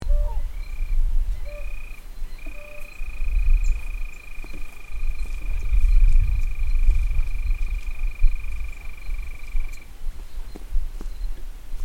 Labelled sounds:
Pale-bellied Tapaculo (Scytalopus griseicollis)
- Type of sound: song
- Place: Reserva Guaquira, Vereda Pueblo Nuevo, Ubaque, Cundinamarca, Colombia
- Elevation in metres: 2800
- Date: 2017-03-19 17:30
- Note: Male heard on chusquea sp stand near a trail. Recording distance was 12 meters